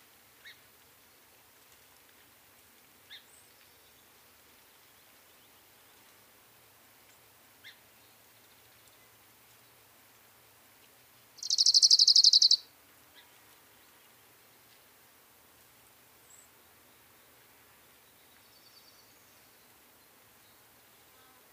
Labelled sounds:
Orange-crowned Warbler (Leiothlypis celata)
- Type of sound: song